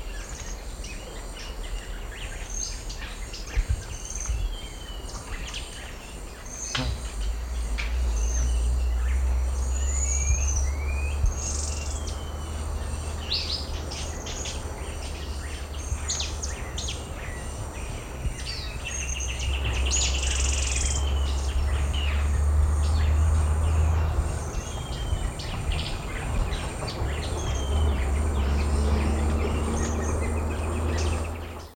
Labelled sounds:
Cinereous Antshrike (Thamnomanes caesius)
- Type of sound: song